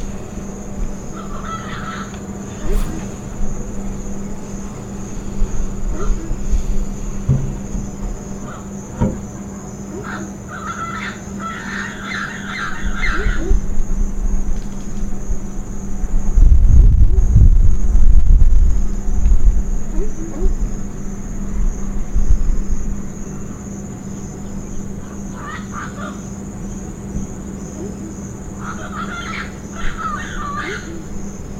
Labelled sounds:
Yellow-crowned Amazon (Amazona ochrocephala)